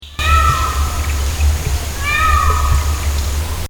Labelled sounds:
Indian Peafowl (Pavo cristatus)
- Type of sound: call
- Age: adult
- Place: Pench Tiger Reserve, Madya Pradesh, India
- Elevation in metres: 440
- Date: 2007-03-02 16:00
- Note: Late afternoon drive through forests of Pench Tiger Reserve. Recorded with Sony Minidisc recorder MZ-R700; fed via iMic to Mac G4 set for aiff format; normalized; later converted to mp3